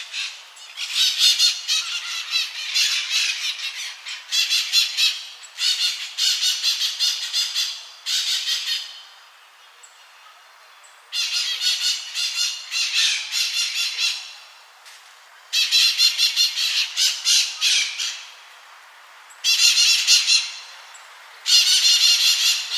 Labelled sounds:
White-eyed Parakeet (Psittacara leucophthalmus)
- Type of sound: Courtship Call